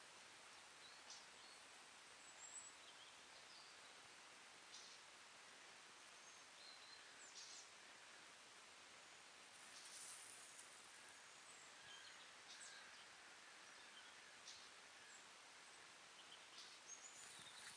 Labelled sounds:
Eurasian Reed Warbler (Acrocephalus scirpaceus)
- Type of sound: call
- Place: Latresne, Gironde, Nouvelle-Aquitaine, France
- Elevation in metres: 3
- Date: 2020-10-18 13:00